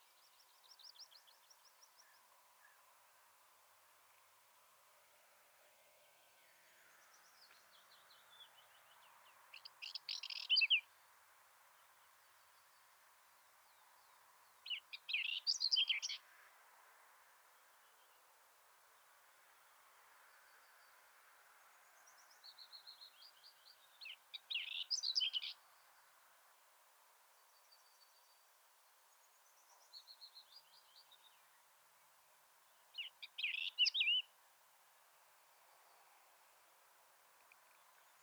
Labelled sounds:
Whinchat (Saxicola rubetra)
- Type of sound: song